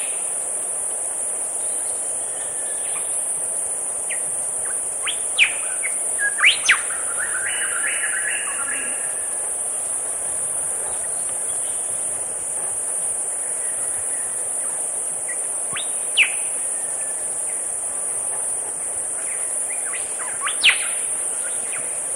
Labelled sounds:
Mangrove Golden Whistler (Pachycephala melanura)
- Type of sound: song